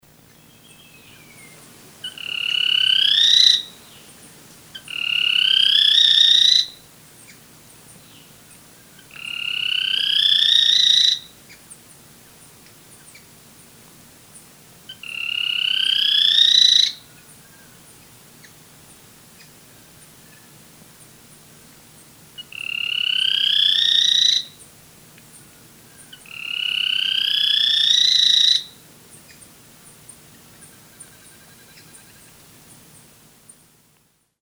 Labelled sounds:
Spillmann's Tapaculo (Scytalopus spillmanni)
- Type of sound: song
- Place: Pichincha: Tandayapa ridge 3 km SSW Tandayapa, Ecuador
- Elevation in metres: 2250
- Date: 2002-03-26 07:20